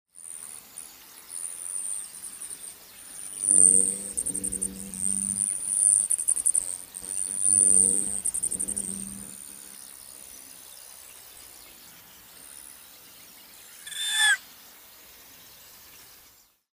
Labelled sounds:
Allen's Hummingbird (Selasphorus sasin)
- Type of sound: flight display
- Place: Bird and Butterfly Garden, Tijuana River Valley Regional Park, San Diego Co, California, United States
- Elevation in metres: 10
- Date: 2020-03-24 08:28
- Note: display fliight